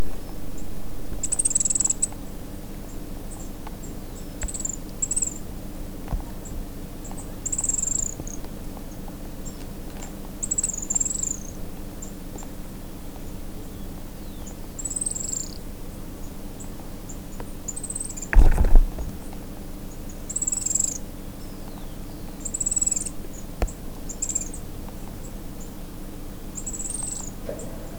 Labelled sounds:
Pearled Treerunner (Margarornis squamiger)
- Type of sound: song
- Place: Cotapata, La Paz, BO, Bolivia
- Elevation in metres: 3100
- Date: 2005-12-05 17:45
- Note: track T547. Habitat: Cloudforest. Weather: Clear. Perch height: 3m. Distance to observer: 10m. Id-ed by: Voice+Sight. Sex of main vocalizer: ?. Number vocalizing: 1